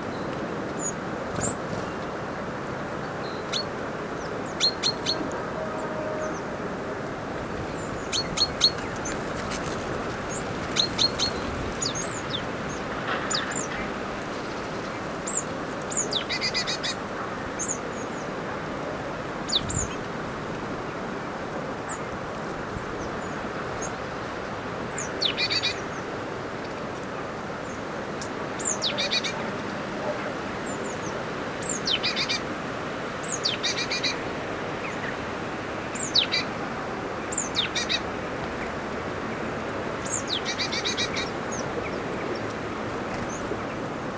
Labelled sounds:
Great Tit (Parus major)
- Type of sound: call